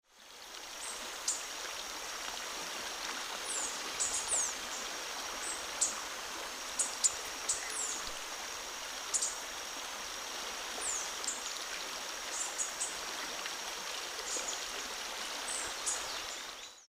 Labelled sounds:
Magpie Tanager (Cissopis leverianus)
- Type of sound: call
- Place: Doverlândia, Doverlândia, Goiás, Brazil
- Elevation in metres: 400
- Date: 2015-01-30 10:00